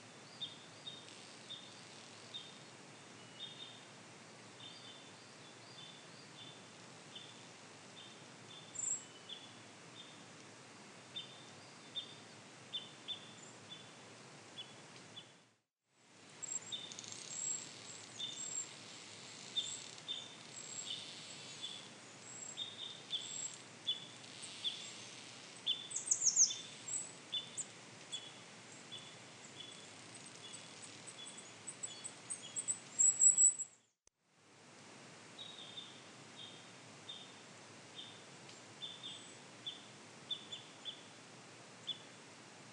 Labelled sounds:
Parrot Crossbill (Loxia pytyopsittacus)
- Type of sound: flight call